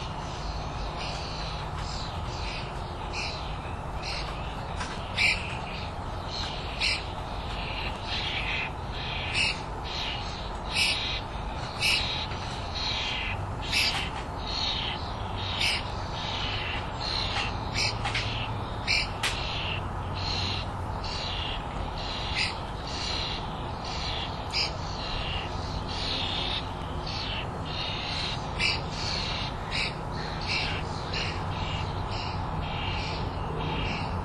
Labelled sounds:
Common Starling (Sturnus vulgaris)
- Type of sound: call